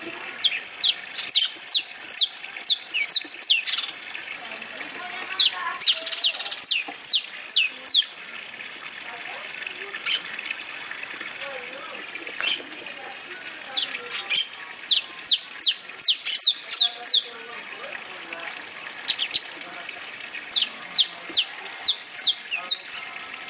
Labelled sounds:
Saffron Finch (Sicalis flaveola)
- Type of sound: song
- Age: adult
- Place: Monte Alegre, Comunidade Tinguizal Kalunga, Goiás, Brazil
- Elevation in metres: 460
- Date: 2023-03-24 15:58
- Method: in the hand